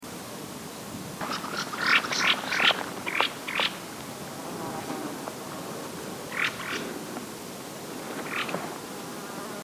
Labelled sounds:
Sooty Thrush (Turdus nigrescens)
- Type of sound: call
- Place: Parque Nacional Volcan Baru, Boquete, Chiriqui, Panama
- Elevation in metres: 3000
- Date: 2012-08-11 09:00